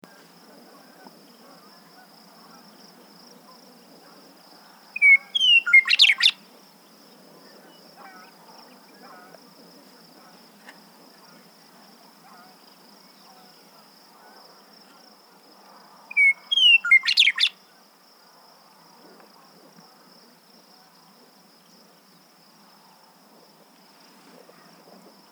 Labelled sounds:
Western Meadowlark (Sturnella neglecta)
- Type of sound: song
- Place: Fort Peck Frontage Ponds, Valley County, Montana, United States
- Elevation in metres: 600
- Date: 2017-05-29 18:26